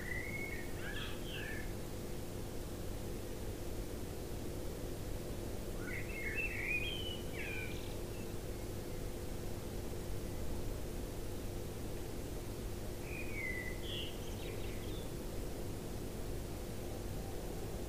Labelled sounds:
Common Blackbird (Turdus merula)
- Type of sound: song